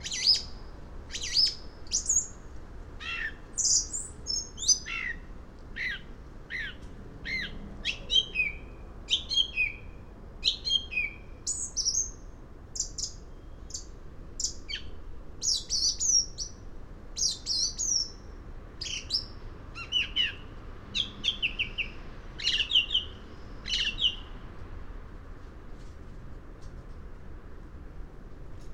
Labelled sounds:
Song Thrush (Turdus philomelos)
- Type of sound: song